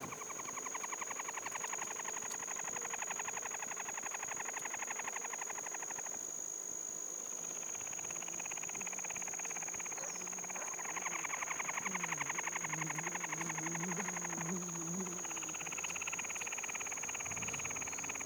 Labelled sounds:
Red-and-white Crake (Laterallus leucopyrrhus)
- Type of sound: call
- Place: Tibagi, Paraná, Brazil
- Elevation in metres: 1100
- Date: 2019-01-26 14:00